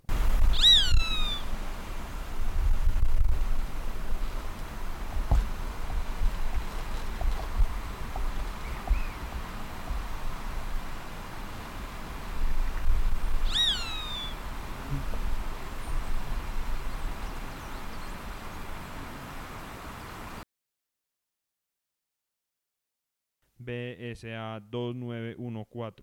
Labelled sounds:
Roadside Hawk (Rupornis magnirostris)
- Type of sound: song
- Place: PNN Chiribiquete, Solano, Caquetá, Colombia
- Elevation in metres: 350
- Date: 2000-11-01